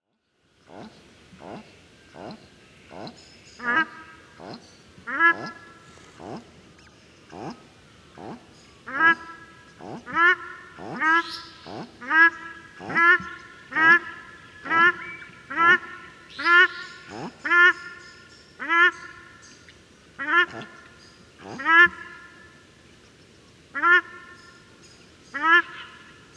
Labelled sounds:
Australian Shelduck (Tadorna tadornoides)
- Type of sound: call
- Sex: female, male
- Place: Congelin Dam, Dryandra Woodland, Western Australia, Australia
- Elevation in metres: 280
- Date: 2017-07-25 07:30